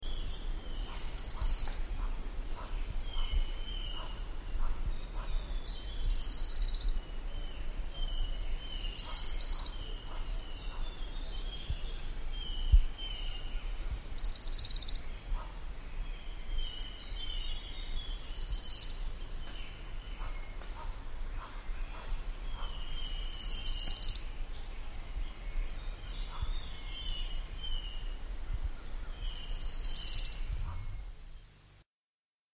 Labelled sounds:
Yellow-throated Woodland Warbler (Phylloscopus ruficapilla)
- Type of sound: call
- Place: Ndundulu, Udzungwa Mts, Iringa Region, Tanzania
- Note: In the background several species incl. white-necked raven can be heard, however these are too far away to be useful